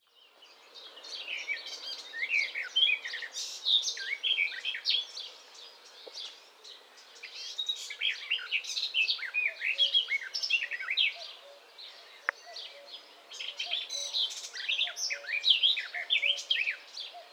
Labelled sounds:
Garden Warbler (Sylvia borin)
- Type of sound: song
- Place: Wetteraukreis (near Wölfersheim), Darmstadt, Hessen, Germany
- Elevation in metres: 140
- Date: 2020-06-07 05:30
- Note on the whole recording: high pass filter, bird in a tree